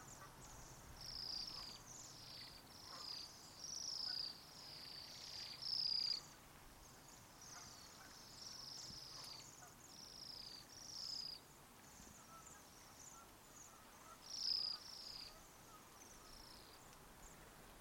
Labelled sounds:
Bohemian Waxwing (Bombycilla garrulus)
- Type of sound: song
- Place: Beaver Creek Conservation Area, Saskatchewan, Canada
- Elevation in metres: 500
- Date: 2016-03-27 13:15